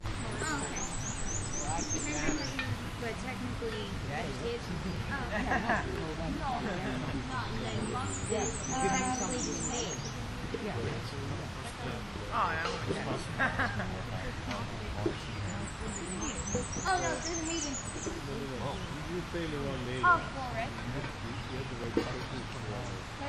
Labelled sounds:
Black-and-white Warbler (Mniotilta varia)
- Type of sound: song
- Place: Ten Mile River Scout Reservation, Narrowsburg, Tusten, New York, United States
- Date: 2011-05-21 17:00
- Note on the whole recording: Previously thought to be Setophaga ruticilla